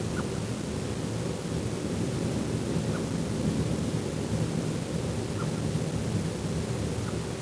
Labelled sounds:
Common Blackbird (Turdus merula)
- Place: Santa Coloma de Queralt, Baixa Segarra, Catalunya, Spain
- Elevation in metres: 700
- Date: 2020-10-17 07:04